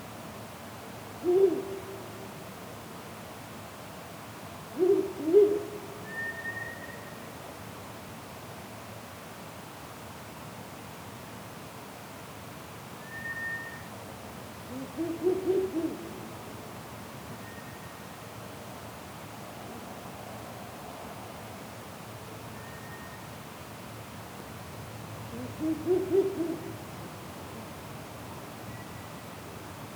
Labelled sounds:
Ural Owl (Strix uralensis)